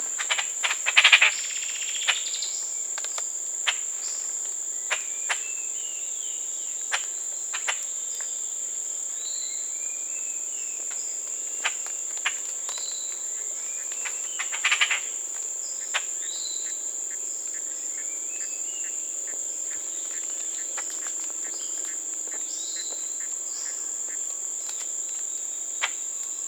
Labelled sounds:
Velvet-fronted Grackle (Lampropsar tanagrinus)
- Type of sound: call
- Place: Reserva Natural Palmarí, Río Javarí, Amazonas, Brazil
- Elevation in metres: 80
- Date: 2020-11-11 08:30
- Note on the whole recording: same as XC607047